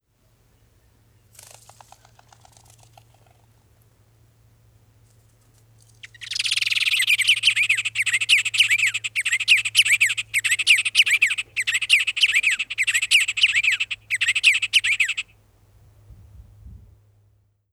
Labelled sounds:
White-rumped Tanager (Cypsnagra hirundinacea)
- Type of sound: duet, song, wing beats
- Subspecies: hirundinacea
- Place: Pompéu, Pompéu, Minas Gerais, Brazil
- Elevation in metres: 700
- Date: 2022-09-11 15:00